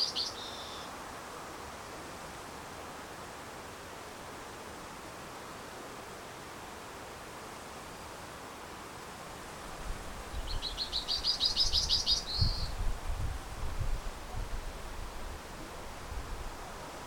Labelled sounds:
Yellowhammer (Emberiza citrinella)
- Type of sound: song, atypical song
- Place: Gmina Krzeszowice (near Wola Filipowska), krakowski, małopolskie, Poland
- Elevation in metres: 300
- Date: 2014-06-22 18:30